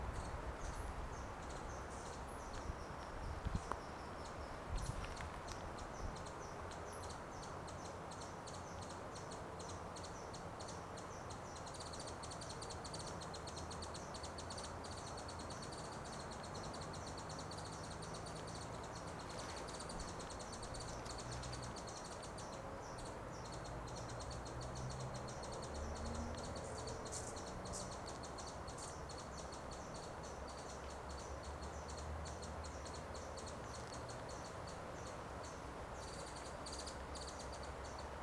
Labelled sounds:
Azure-crowned Hummingbird (Saucerottia cyanocephala)
- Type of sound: flight call
- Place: Reserva Biol. Cerro Uyuca, Francisco Morazán, Honduras
- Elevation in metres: 1800
- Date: 2016-12-28 11:10
- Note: Recording unmodified. Habitat was a cleared hiking trail in Pine-oak zone